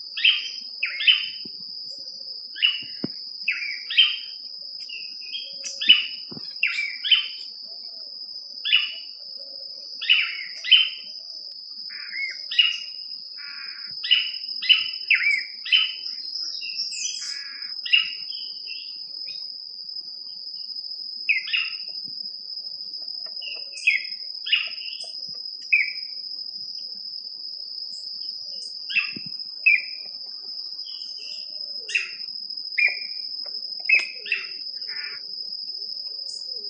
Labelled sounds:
Blue Manakin (Chiroxiphia caudata)
- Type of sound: call